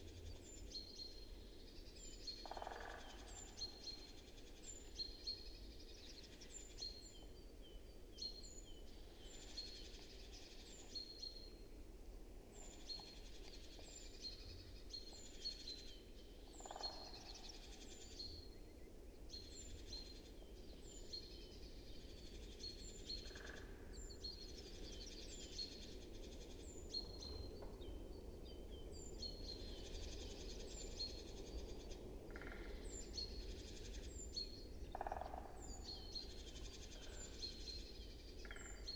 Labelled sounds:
Great Spotted Woodpecker (Dendrocopos major)
- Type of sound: drumming